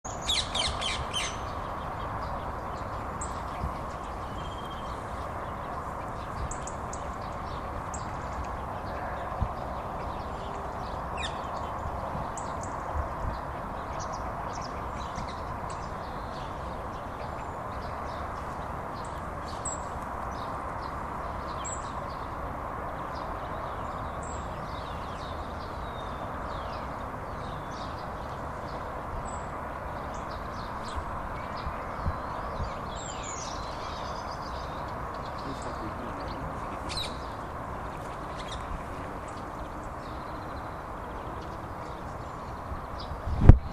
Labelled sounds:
Rose-ringed Parakeet (Psittacula krameri)
- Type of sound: call
- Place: parque del alamillo, sevilla, andalucía, Spain
- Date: 2014-10-25